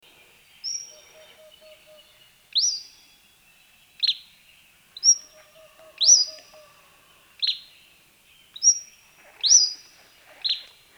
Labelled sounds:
Cordilleran Flycatcher (Empidonax occidentalis)
- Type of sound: song
- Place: Cerro Lucero, San Luis Potosí, Mexico
- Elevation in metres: 2100
- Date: 2016-06-07 06:20
- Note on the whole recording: dawn song from an unseen bird high in tall pine-oak forest